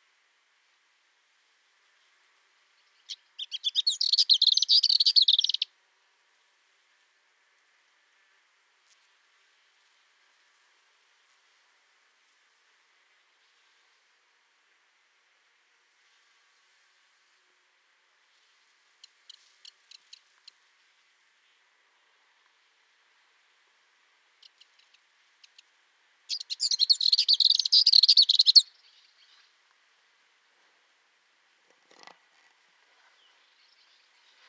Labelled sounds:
Marmora's Warbler (Curruca sarda)